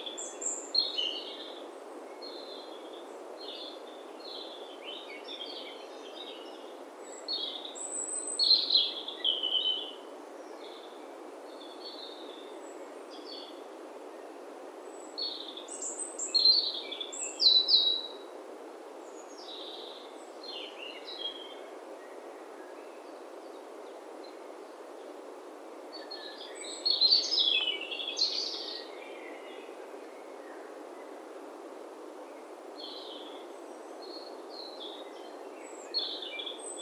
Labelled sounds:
European Robin (Erithacus rubecula)
- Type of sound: song